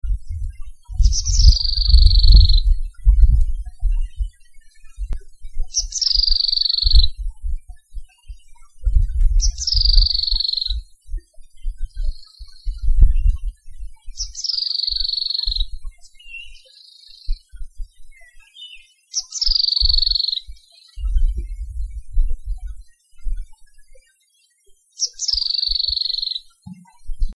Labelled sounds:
Namaqua Warbler (Phragmacia substriata)
- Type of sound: song
- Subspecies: substriata
- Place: Prins Albert (near Prince Albert), Central Karoo DC, Western Cape, South Africa
- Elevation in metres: 700
- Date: 2011-04-25 13:00